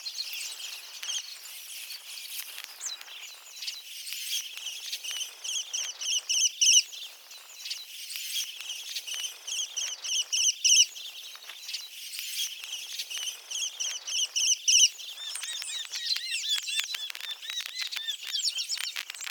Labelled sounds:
Grey-capped Social Weaver (Pseudonigrita arnaudi)
- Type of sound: call
- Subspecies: australoabyssinicus
- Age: adult
- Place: Borena, Oromia, Ethiopia
- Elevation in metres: 1400
- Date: 2019-10-30 09:00
- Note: Calls from five or six individuals in nearby tree in rocky ravine south of Mega